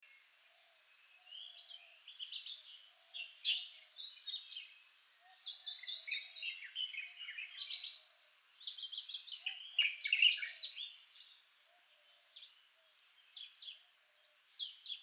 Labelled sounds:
Pallas's Leaf Warbler (Phylloscopus proregulus)
- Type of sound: song
- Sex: male
- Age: adult
- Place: Century Park, Shanghai, Pudong, China
- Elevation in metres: 10
- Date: 2023-04-15 06:59